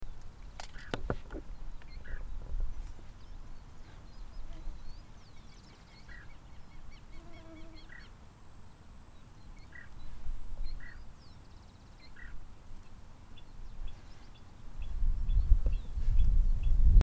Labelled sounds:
Dot-winged Crake (Laterallus spiloptera)
- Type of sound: song
- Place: Rio Luján (Reserva Otamendi), Campana, Prov. Buenos Aires, Argentina
- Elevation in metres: 18
- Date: 2010-10-10 13:50